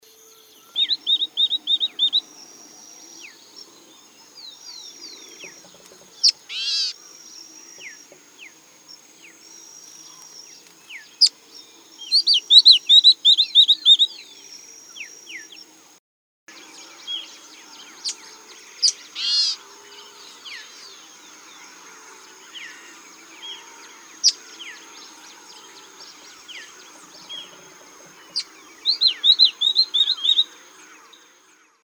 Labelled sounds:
Masked Gnatcatcher (Polioptila dumicola)
- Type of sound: call, song
- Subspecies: dumicola
- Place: Passo do Lontra, Pantanal de Miranda, MS, Brazil
- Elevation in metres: 90
- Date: 2000-01-17 06:15
- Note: Fazenda Santa Clara. Cerrado converted to pasture